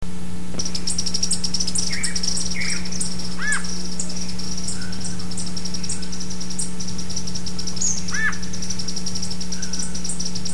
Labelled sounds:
Violet-capped Woodnymph (Thalurania glaucopis)
- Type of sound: song
- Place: Reserva Florestal do Morro Grande, São Paulo state, Brazil
- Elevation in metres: 900
- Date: 2005-12-03 08:11